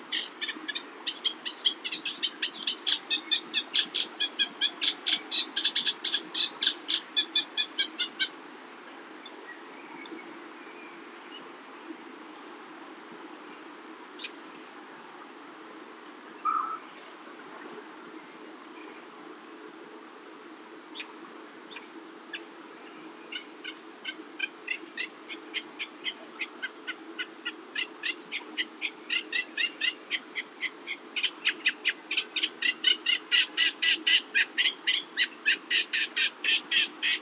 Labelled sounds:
Eurasian Reed Warbler (Acrocephalus scirpaceus)
- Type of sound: song